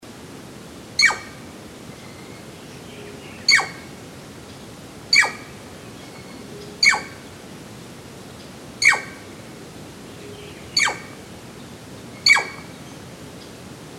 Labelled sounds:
Plush-crested Jay (Cyanocorax chrysops)
- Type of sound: call
- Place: Argentina Jujuy: 4 km WNW monolith in PN Calilegua, Argentina
- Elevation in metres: 1500
- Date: 2000-02-04 09:45